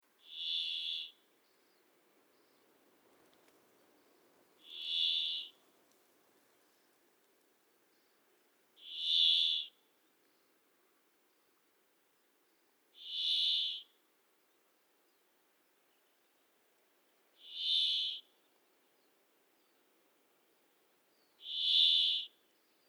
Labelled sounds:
Brambling (Fringilla montifringilla)
- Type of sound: song
- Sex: male
- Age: adult
- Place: Folldal, Hedmark, Norway
- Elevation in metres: 900
- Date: 2022-06-03 13:48